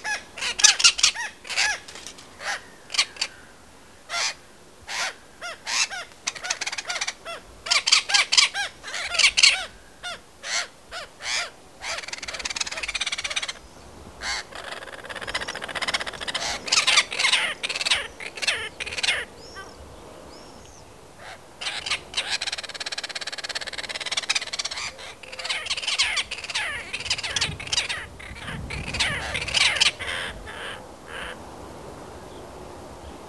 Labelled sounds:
Great Spotted Cuckoo (Clamator glandarius)
- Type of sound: call